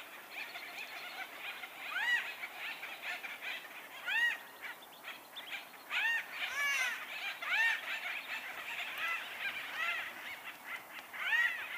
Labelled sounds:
Acorn Woodpecker (Melanerpes formicivorus)